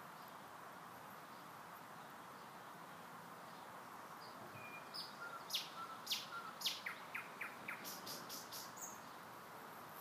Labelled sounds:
Thrush Nightingale (Luscinia luscinia)
- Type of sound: song